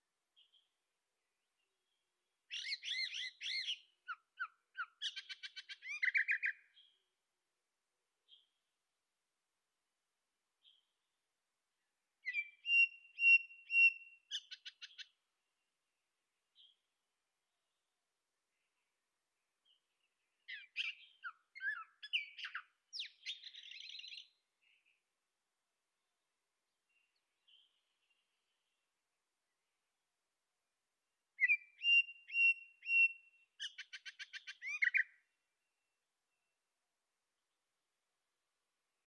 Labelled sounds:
Chinese Blackbird (Turdus mandarinus)
- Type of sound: song